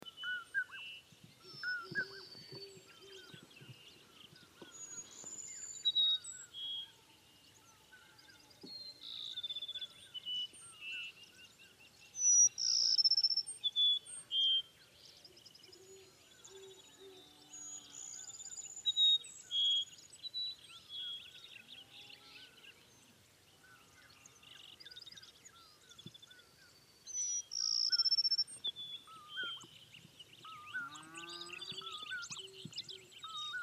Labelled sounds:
Common Poorwill (Phalaenoptilus nuttallii)
- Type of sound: song
- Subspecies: adustus
- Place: Las Cienegas National Conservation Area (Empire Gulch), Pima County, Arizona, United States
- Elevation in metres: 1400
- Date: 2019-08-16 05:10
- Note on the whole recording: under large moon; grasslands next to riparian; from 1:48 to 1:56 is wing clapping (faint), only reported once as of BNA 2005; best excited songs after 1:20 and 2:06